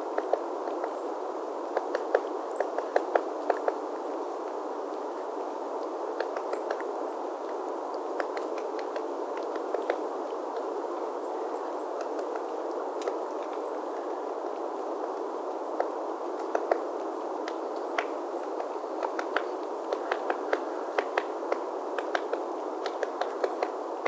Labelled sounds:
Great Spotted Woodpecker (Dendrocopos major)
- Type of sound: 'pecking'